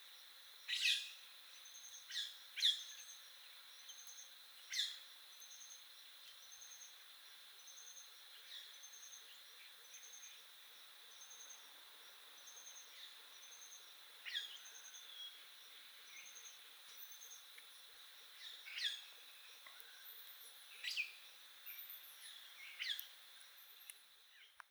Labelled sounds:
Lesser Blue-eared Starling (Lamprotornis chloropterus)
- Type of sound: call